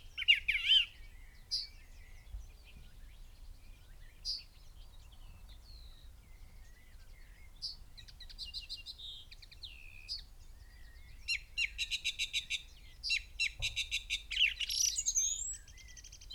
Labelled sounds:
Song Thrush (Turdus philomelos)
- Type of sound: song